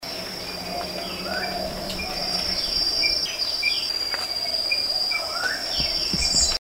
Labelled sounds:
Blue-naped Pitta (Hydrornis nipalensis)
- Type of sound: song
- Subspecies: nipalensis
- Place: Tea plantation, Golaghat, Assam, India
- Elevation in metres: 80
- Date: 2012-11-25 09:00
- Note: In a dense bamboo stand and creek gulley